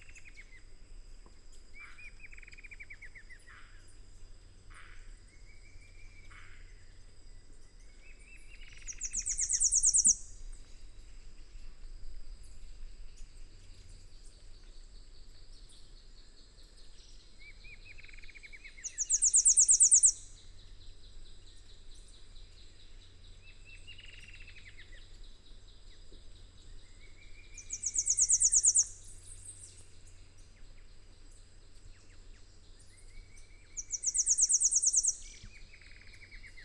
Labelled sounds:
Temminck's Seedeater (Sporophila falcirostris)
- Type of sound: song